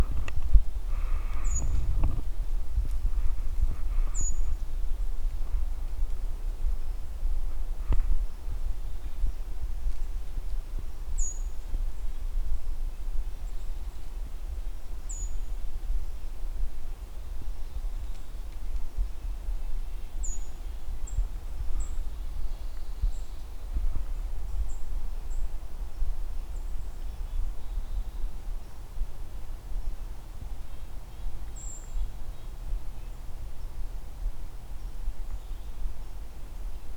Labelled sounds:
Brown Creeper (Certhia americana)
- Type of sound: call
- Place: Hiawatha State Forest Cross-country Ski Trail off Rt. 41 N, Masonville Township (near Maplewood), Delta County, Michigan, United States
- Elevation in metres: 240
- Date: 2023-09-09 10:30
- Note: Unmodified recording of unseen bird in woods beside the cross-country ski trail. Forest is mostly comprised of mature pines, many more than 60 feet tall, with some deciduous trees among them. It was very quiet on the trail, many of the migrant species that had been present the previous days having moved on. The only other vocal species present during a two-hour walk were Red-breasted Nuthatches, American Goldfinches, Pine Warbler, Blue Jays, American Crows, and Black-capped Chickadees, but the red squirrels were common and vociferous. Although Brown Creepers are a breeding bird in this area, they are very obscure during the summer, possibly silent during the breeding season. This bird was my first of the season Brown Creeper